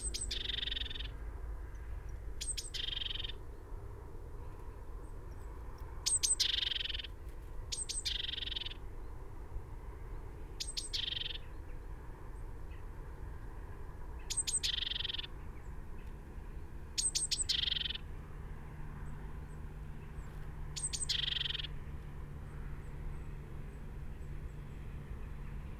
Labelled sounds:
Great Tit (Parus major)
- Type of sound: call